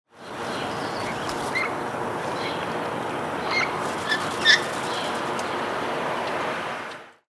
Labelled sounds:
Red-crowned Amazon (Amazona viridigenalis)
- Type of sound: call
- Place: Eagle Rock neighborhood, Los Angeles, Los Angeles County, California, United States
- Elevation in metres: 180
- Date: 2015-05-02 06:39
- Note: faint calls recorded from close range, single bird on telephone wire